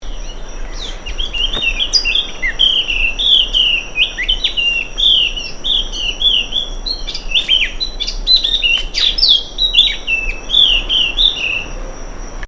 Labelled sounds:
Louisiade White-eye (Zosterops griseotinctus)
- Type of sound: song
- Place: Nare Island, Near Anagusa Island, Engineer Group, Milne Bay Province, Papua New Guinea
- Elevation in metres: 5
- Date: 2009-10-14 10:00